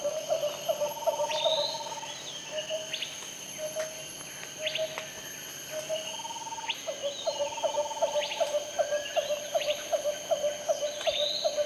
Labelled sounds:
Golden-whiskered Barbet (Psilopogon chrysopogon)
- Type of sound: song